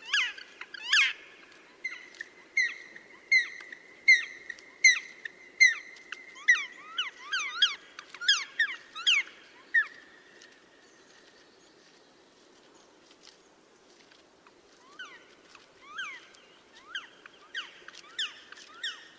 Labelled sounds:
Black Woodpecker (Dryocopus martius)
- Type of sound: call